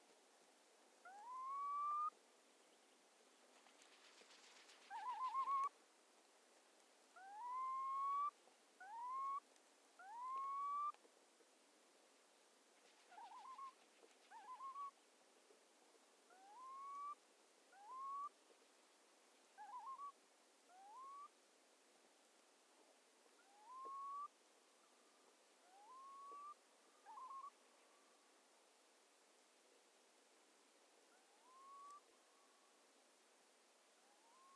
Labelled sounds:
Eurasian Curlew (Numenius arquata)
- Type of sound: call, song
- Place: Grössjön, Umeå, Västerbotten, Sweden
- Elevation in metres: 30
- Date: 2017-05-27 04:03